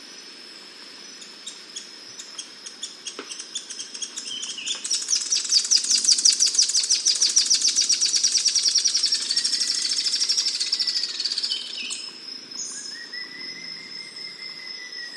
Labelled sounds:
Pink-legged Graveteiro (Acrobatornis fonsecai)
- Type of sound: song
- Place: RPPN Serra Bonita, Camacan, Bahia., Brazil
- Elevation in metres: 850
- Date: 2017-03-24 09:00